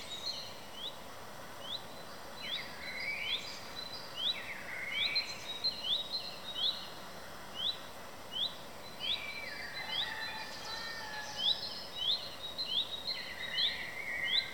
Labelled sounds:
Common Redstart (Phoenicurus phoenicurus)